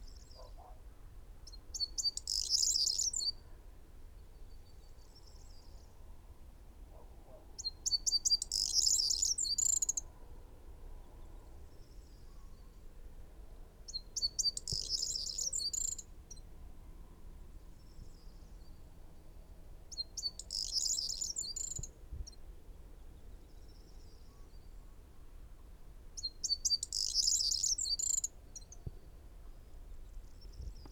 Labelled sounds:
Corn Bunting (Emberiza calandra)
- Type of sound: song